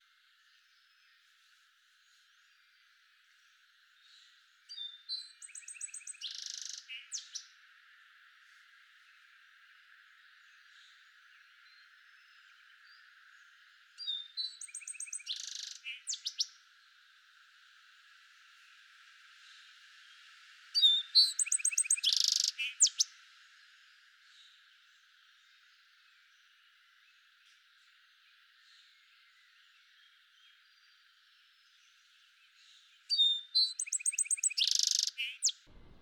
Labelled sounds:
Song Sparrow (Melospiza melodia)
- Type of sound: song
- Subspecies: mexicana
- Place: Lomas de Bezares Miguel Hidalgo Mexico city, Mexico
- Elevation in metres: 2500
- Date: 2020-06-17 07:00